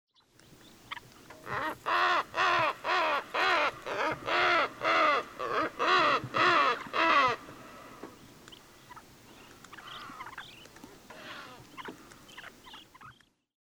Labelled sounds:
Wattled Ibis (Bostrychia carunculata)
- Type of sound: call
- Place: Sanetti Plateau, Bale mountains, Ethiopia
- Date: 2015-12-12 6:30